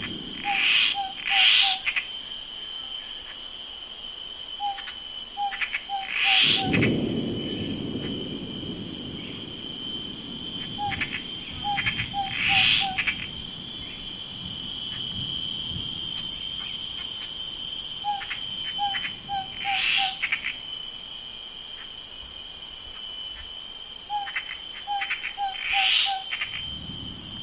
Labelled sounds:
Fluffy-backed Tit-Babbler (Macronus ptilosus)